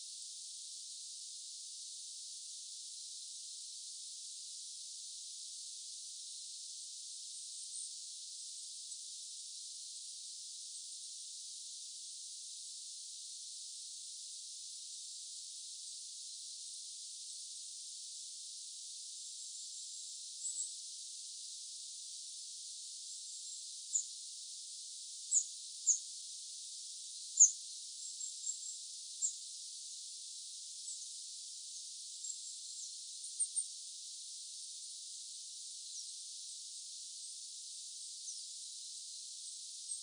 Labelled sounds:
Goldcrest (Regulus regulus)
- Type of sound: call